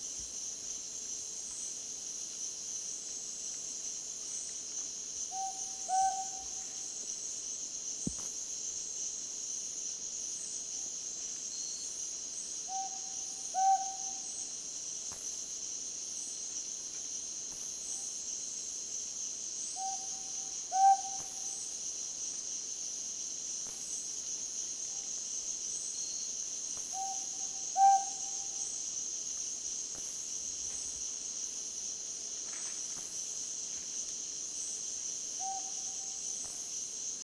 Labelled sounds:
Pemba Scops Owl (Otus pembaensis)
- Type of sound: song